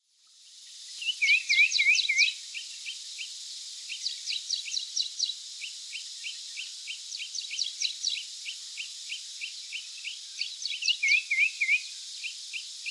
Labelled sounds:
Common Iora (Aegithina tiphia)
- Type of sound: song
- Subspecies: philipi
- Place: Tad Thong, Luang Prabang, Laos
- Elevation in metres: 440
- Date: 2021-04-16 08:30